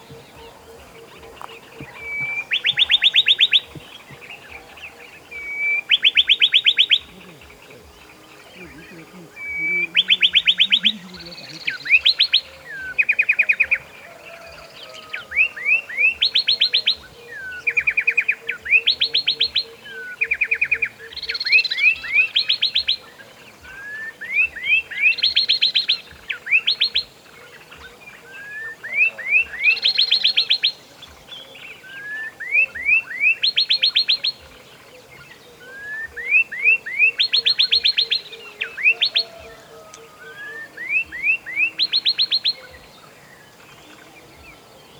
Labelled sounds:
Grey-capped Warbler (Eminia lepida)
- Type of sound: song
- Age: adult
- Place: Gem West (near Imbo), Rangwe, Homa Bay County, Kenya
- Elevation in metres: 1300
- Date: 2023-05-31 07:30